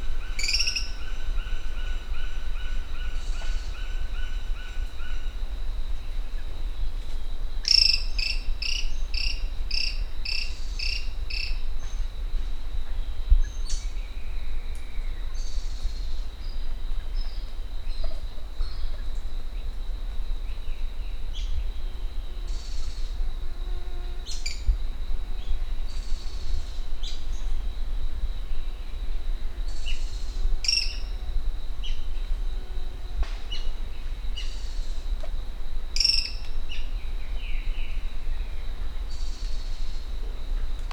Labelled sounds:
Drab-breasted Bamboo Tyrant (Hemitriccus diops)
- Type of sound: song